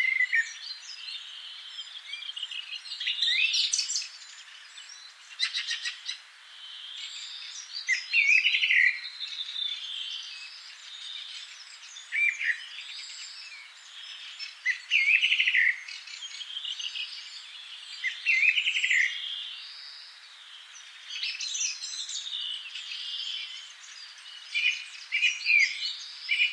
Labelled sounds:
Song Thrush (Turdus philomelos)
- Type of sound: song